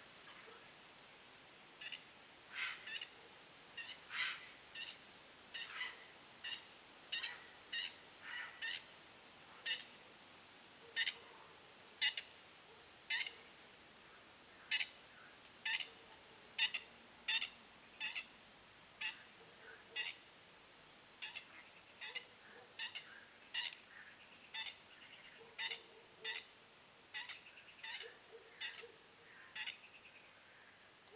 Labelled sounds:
Black-winged Stilt (Himantopus himantopus)
- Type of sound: call